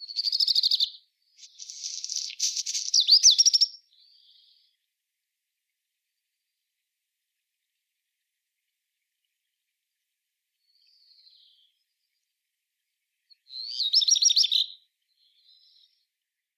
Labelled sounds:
Black Redstart (Phoenicurus ochruros)
- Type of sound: song